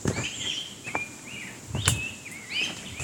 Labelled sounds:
Rose-breasted Grosbeak (Pheucticus ludovicianus)
- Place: Milton, Regional Municipality of Halton, Ontario, Canada
- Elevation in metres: 320
- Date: 2021-05-22 18:30